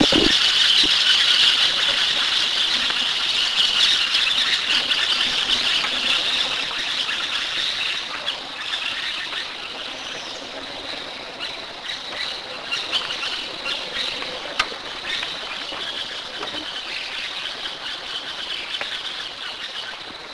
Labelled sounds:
Blood-eared Parakeet (Pyrrhura hoematotis)
- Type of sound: song
- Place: Henry Pittier NP Choroni road pass, Venezuela
- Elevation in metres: 1500